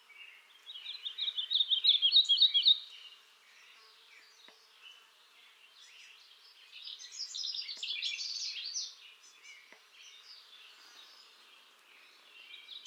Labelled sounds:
Painted Whitestart (Myioborus pictus)
- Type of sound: song